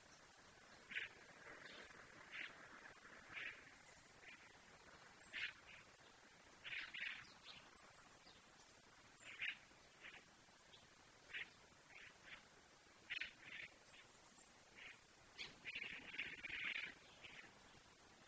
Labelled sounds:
Common Starling (Sturnus vulgaris)